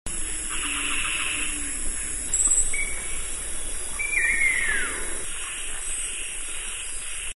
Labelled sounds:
Great Eared Nightjar (Lyncornis macrotis)
- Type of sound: song
- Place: Linggi, Simeulue, Indonesia
- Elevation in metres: 60
- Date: 2001-11-27